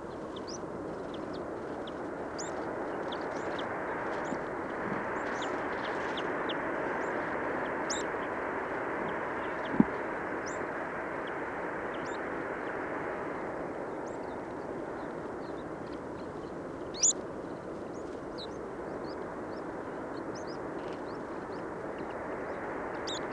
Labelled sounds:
Lapland Longspur (Calcarius lapponicus)
- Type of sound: flight call